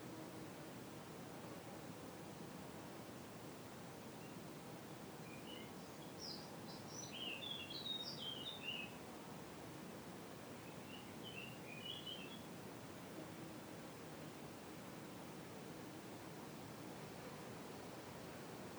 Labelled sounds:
Eurasian Blackcap (Sylvia atricapilla)